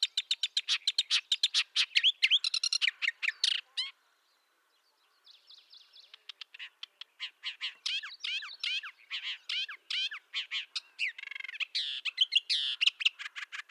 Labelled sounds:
Thick-billed Warbler (Arundinax aedon)
- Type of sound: song